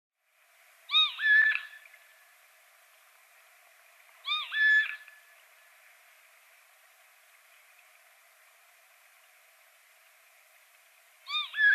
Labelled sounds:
Eurasian Jay (Garrulus glandarius)
- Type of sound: song
- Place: Liepāja, Kurzeme, Durbes novads, Latvia
- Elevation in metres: 40
- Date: 2017-03-09 11:52